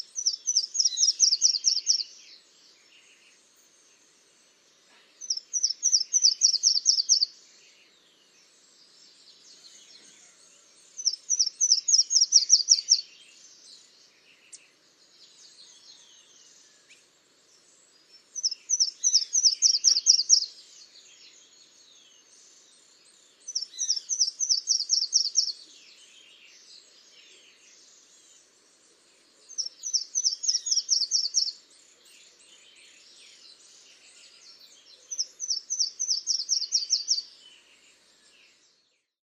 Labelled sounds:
Slate-throated Whitestart (Myioborus miniatus)
- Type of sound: song